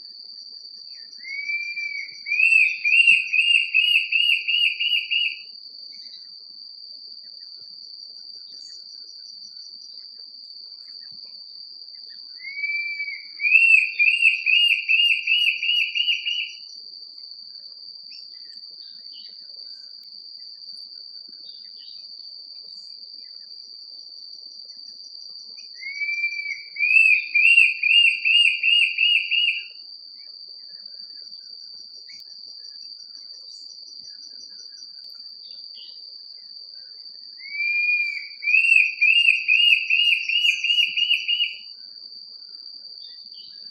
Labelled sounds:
Tufted Antshrike (Mackenziaena severa)
- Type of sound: song
- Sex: male
- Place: Anhembi, São Paulo, Brazil
- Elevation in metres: 550
- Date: 2019-05-12 09:30